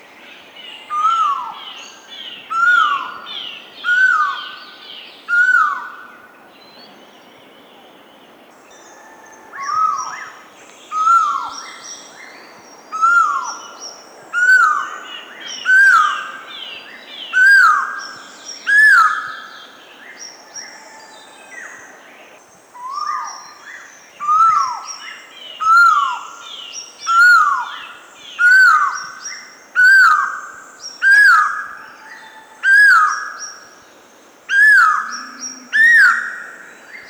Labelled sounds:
Asian Koel (Eudynamys scolopaceus)
- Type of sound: song
- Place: St. Paul's Subterranean national park, Palawan, Philippines
- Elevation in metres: 50
- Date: 1985-04-04 07:00
- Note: One in canopy on primary forest slope above clearing and the beach